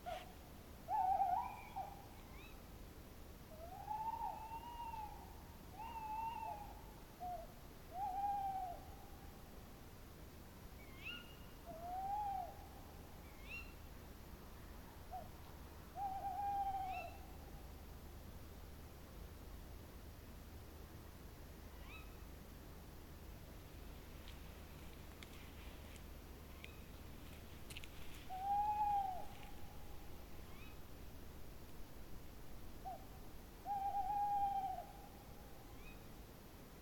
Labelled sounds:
Tawny Owl (Strix aluco)
- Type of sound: song